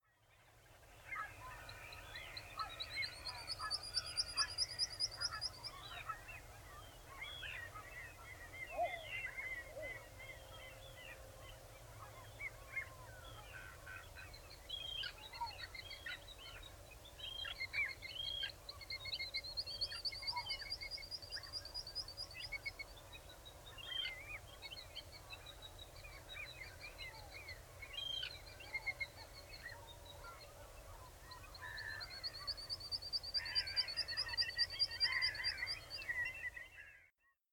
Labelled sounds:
Black Guillemot (Cepphus grylle)
- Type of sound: song
- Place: Lövöbådan, Västerbottens län, Sweden
- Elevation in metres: 0
- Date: 2019-05-19 21:00